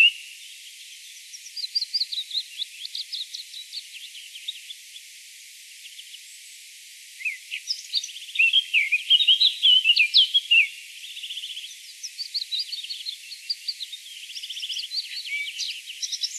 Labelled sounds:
Eurasian Blackcap (Sylvia atricapilla)
- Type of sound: song